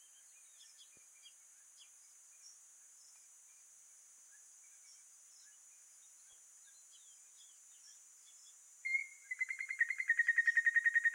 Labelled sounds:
Savile's Bustard (Lophotis savilei)
- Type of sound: song